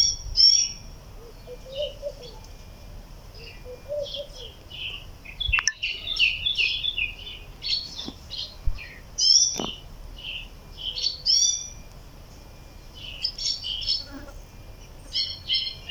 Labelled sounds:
Grey-backed Camaroptera (Camaroptera brevicaudata)
- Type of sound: call